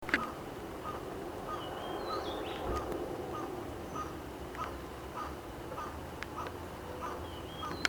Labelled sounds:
Crimson-rumped Toucanet (Aulacorhynchus haematopygus)
- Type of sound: alarm call, call
- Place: Guayabal De Síquima, Cundinamarca, Colombia
- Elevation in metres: 1600
- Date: 2014-12-29 09:30